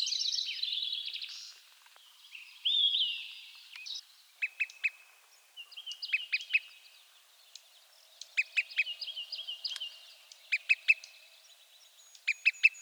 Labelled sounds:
Olive-sided Flycatcher (Contopus cooperi)